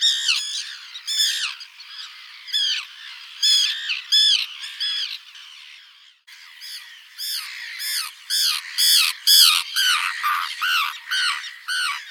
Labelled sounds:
Common Tern (Sterna hirundo)